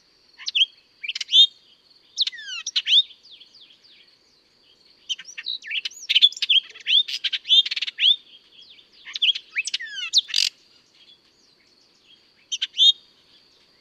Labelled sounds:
Hooded Oriole (Icterus cucullatus)
- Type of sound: dawn song